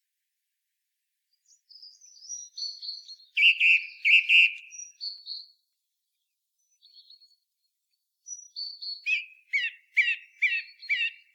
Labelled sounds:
Song Thrush (Turdus philomelos)
- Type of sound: song